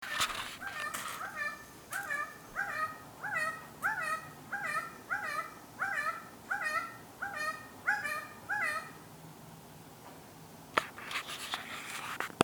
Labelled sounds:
Hornbill Friarbird (Philemon yorki)
- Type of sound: call
- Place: Cairns Botanical Garden Qld a few blocks away in the hills, Australia
- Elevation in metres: 30
- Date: 2015-08-23 21:30